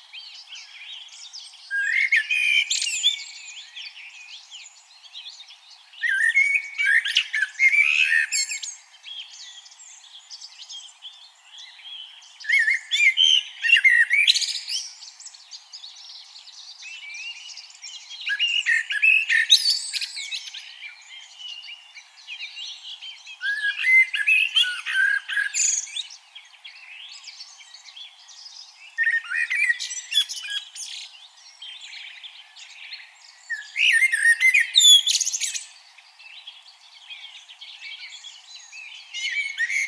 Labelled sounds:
Common Blackbird (Turdus merula)
- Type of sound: song